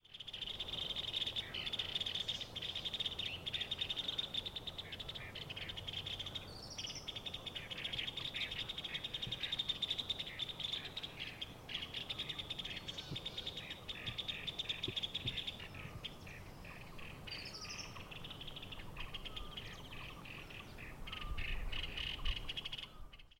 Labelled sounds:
Flavescent Bulbul (Pycnonotus flavescens)
- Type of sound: call
- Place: Road above Da Tien restaurant, Vietnam
- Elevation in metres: 1400
- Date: 2019-12-31 07:00
- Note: Small group calling from scrub by roadside